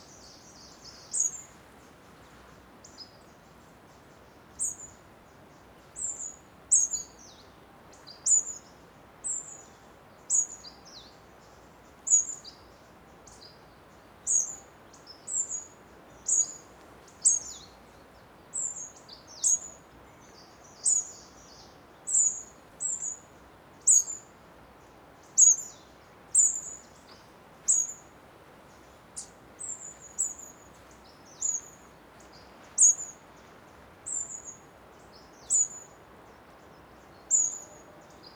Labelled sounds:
Black-browed Bushtit (Aegithalos bonvaloti)
- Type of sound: call